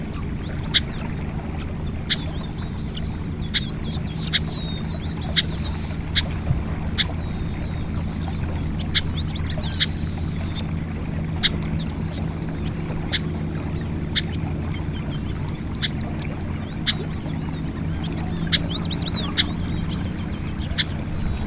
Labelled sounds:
Chestnut-capped Blackbird (Chrysomus ruficapillus)
- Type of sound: call
- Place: Tremembé, São Paulo, Brazil
- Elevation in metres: 550
- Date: 2017-01-05 07:30